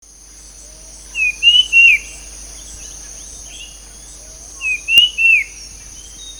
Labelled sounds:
Puff-throated Babbler (Pellorneum ruficeps)
- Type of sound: call
- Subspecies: acrum
- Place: Banding Dam area, logging road, Perak, Malaysia
- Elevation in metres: 322
- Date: 2010-09-04 10:00